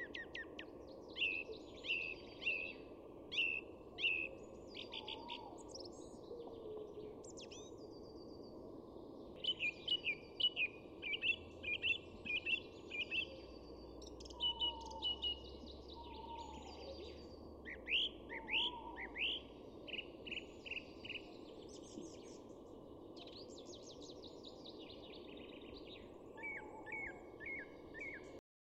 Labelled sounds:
Tawny Owl (Strix aluco)
- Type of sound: song